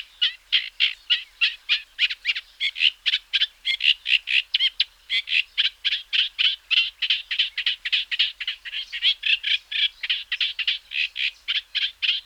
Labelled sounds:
Eurasian Reed Warbler (Acrocephalus scirpaceus)
- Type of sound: song